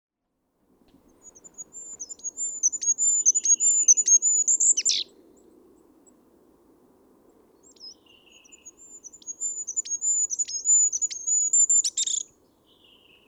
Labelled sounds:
Goldcrest (Regulus regulus)
- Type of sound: song
- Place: Hamar, Hedmark, Norway
- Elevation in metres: 200
- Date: 2018-05-01 17:15